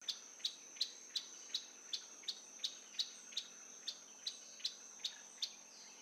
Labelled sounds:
Little Grey Greenbul (Eurillas gracilis)
- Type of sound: call
- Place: Kumasi magazine (near Trohwe), Atebubu-Amantin, Bono East Region, Ghana
- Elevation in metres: 120
- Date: 2023-01-05 07:00